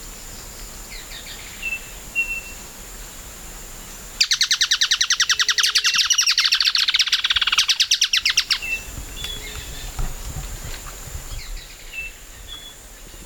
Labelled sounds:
Parker's Spinetail (Cranioleuca vulpecula)
- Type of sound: duet, subsong
- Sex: female, male
- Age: adult
- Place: San Pedro, Manuripi, Pando Department, Bolivia
- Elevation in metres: 130
- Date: 2019-08-08 09:35